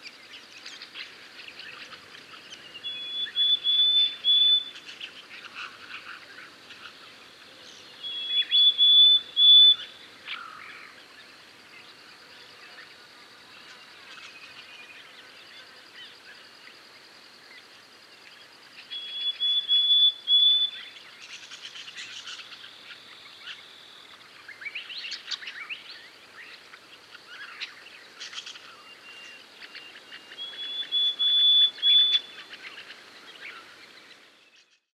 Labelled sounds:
Pied Honeyeater (Certhionyx variegatus)
- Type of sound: song